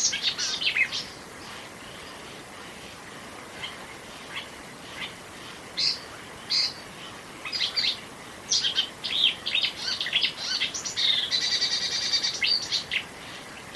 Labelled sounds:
Marsh Warbler (Acrocephalus palustris)
- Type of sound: song